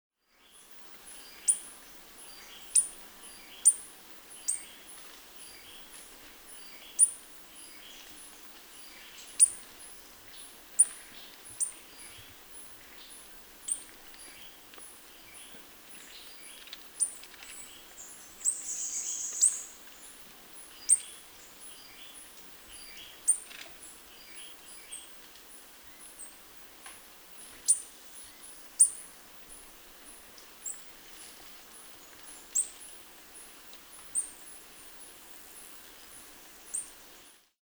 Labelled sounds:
Blue-and-black Tanager (Tangara vassorii)
- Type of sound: call
- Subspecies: vassorii
- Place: Tandayapa Pass, Pichincha, Ecuador
- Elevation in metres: 1900
- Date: 2012-02-12 10:10
- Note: Natural vocalization, from a seemingly juvenile bird (very dull, accompanied by adults)